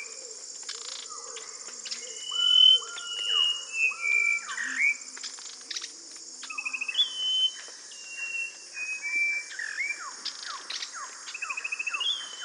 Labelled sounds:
Rusty Mouse-warbler (Origma murina)
- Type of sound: song